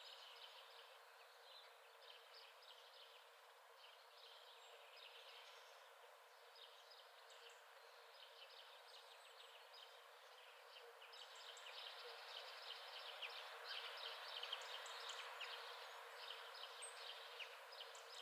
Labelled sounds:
House Sparrow (Passer domesticus)
- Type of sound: call